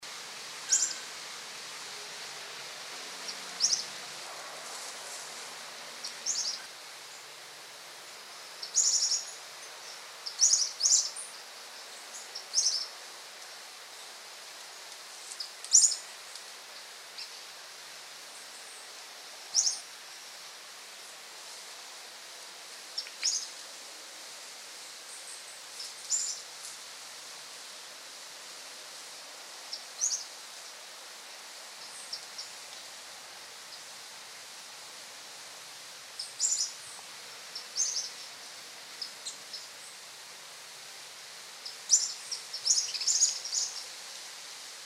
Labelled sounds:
Sao Paulo Tyrannulet (Phylloscartes paulista)
- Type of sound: call, song
- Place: Córrego do Engano, Miracatu, São Paulo, Brazil
- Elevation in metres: 650
- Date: 2019-06-29 11:22
- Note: DCB 762-3b